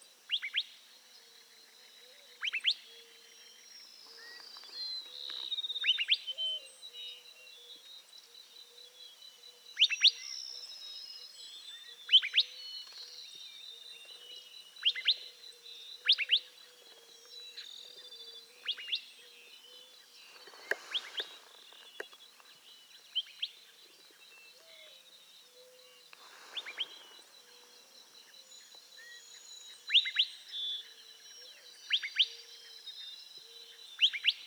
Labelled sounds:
Curve-billed Thrasher (Toxostoma curvirostre)
- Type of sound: call